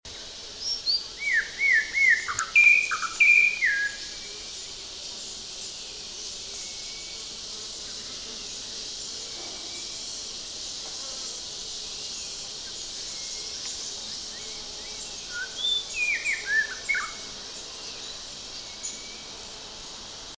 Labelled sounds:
White-vented Shama (Copsychus niger)
- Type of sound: song
- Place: Palawan, forest near Sabang, Philippines
- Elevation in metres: 30
- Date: 2010-04-22